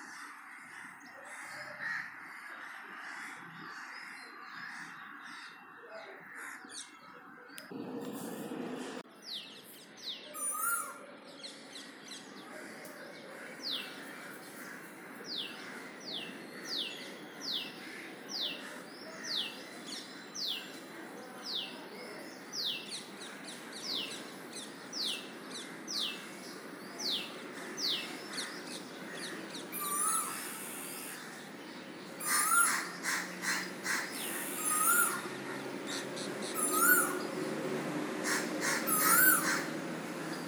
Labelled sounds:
Asian Koel (Eudynamys scolopaceus)